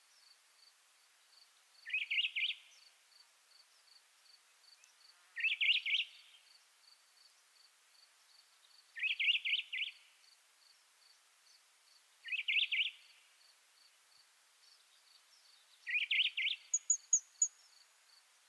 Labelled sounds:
Crissal Thrasher (Toxostoma crissale)
- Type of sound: call